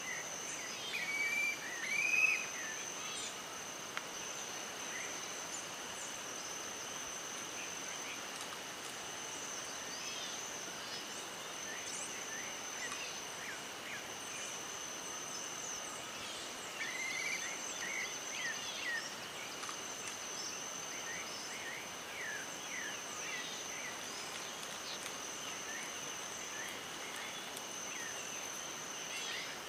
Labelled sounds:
Narrow-billed Woodcreeper (Lepidocolaptes angustirostris)
- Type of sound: song
- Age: adult
- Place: Fazenda São Miguel, Itajá, Goiás, Brazil
- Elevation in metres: 550
- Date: 2023-10-20 6:09
- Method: in the hand